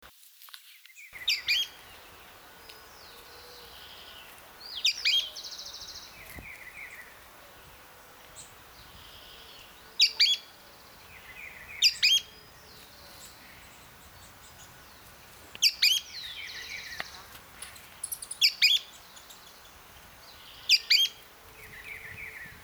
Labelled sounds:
Sooty-fronted Spinetail (Synallaxis frontalis)
- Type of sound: call
- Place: Buenos Aires, Comuna 1, Buenos Aires, Argentina
- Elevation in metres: 10
- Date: 2017-09-12 08:00
- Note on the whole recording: Unseen Sooty-fronted Spinetail calling from bushes not far from the entrance to Costanera Sur Ecological Reserve in Buenos Aires. Sunny day with mild breezes from Rio de la Plata, temperatures about 16 degrees